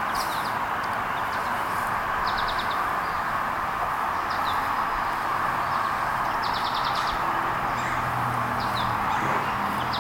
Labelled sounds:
American Goldfinch (Spinus tristis)